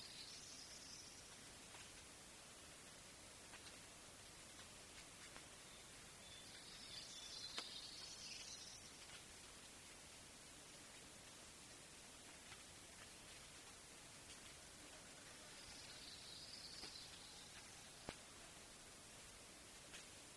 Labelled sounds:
White-browed Shortwing (Brachypteryx montana)
- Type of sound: song
- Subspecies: saturata
- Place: Mount Kerinci, West Sumatra, Sumatra, Indonesia
- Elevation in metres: 2100
- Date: 2015-02-26 14:30